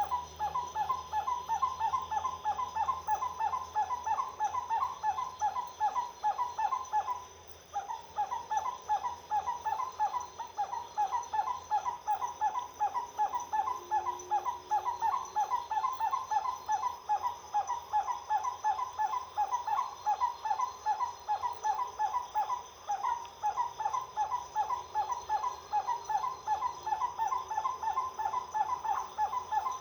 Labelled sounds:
Spot-winged Wood Quail (Odontophorus capueira)